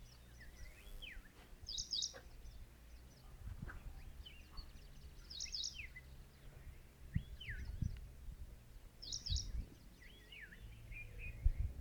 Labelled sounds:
African Pipit (Anthus cinnamomeus)
- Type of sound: song
- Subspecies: eximius
- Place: Al Gathal, Tanomah, Aseer Province, Saudi Arabia
- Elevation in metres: 2300
- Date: 2020-07-29 08:30
- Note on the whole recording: Two birds singing in the village of Al Ghathal